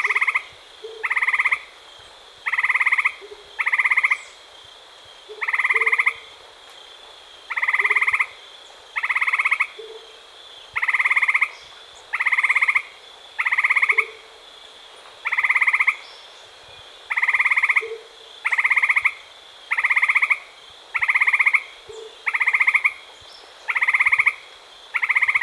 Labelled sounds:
White-crowned Tapaculo (Scytalopus atratus)
- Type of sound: song